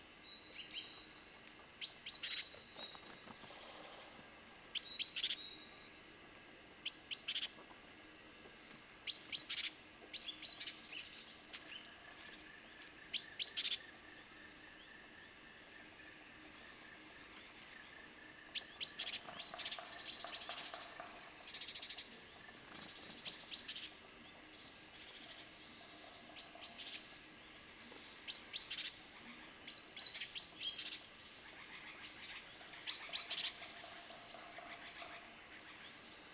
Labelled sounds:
Great Tit (Parus major)
- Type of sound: call